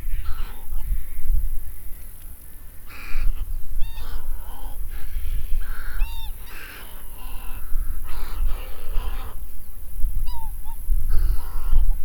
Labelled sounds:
Snowy Egret (Egretta thula)
- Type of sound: call